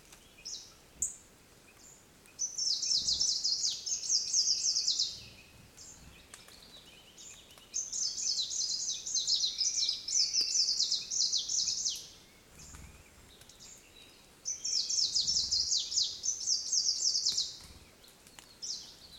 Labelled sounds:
Greenish Warbler (Phylloscopus trochiloides)
- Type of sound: song